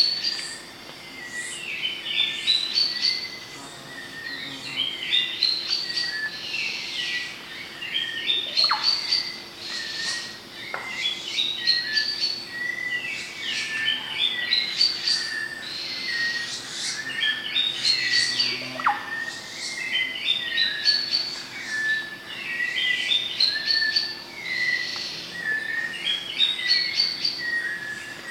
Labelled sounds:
Grey-throated Leaftosser (Sclerurus albigularis)